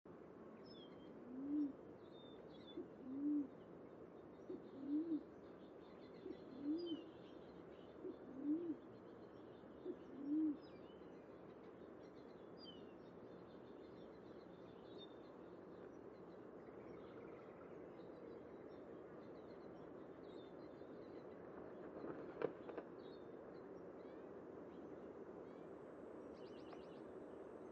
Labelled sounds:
Band-tailed Pigeon (Patagioenas fasciata)
- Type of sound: call, song
- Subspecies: fasciata
- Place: Portal, Arizona, United States
- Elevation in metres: 1400
- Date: 2015-06-13 12:51
- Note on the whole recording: multiple birds singing, including some good sections like 2:10 and 3:45, from cypress and sycamore trees, from a flock of dozens, but a tough background of wind and other birds; flock flushed at 5:02 by Cooper's Hawk with loud clapping of wings just after Mexican Jays started alarm; interval altered at 1:55 and 2:25; some growling interaction calls after 1:58